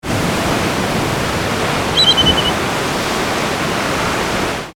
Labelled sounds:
Wandering Tattler (Tringa incana)
- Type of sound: flight call
- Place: Tafuna, Tualauta, Western, United States
- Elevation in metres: 0
- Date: 2014-01-27 18:00